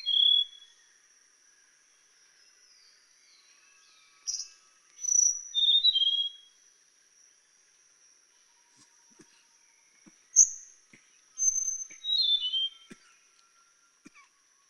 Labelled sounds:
Grey-chested Jungle Flycatcher (Cyornis umbratilis)
- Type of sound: song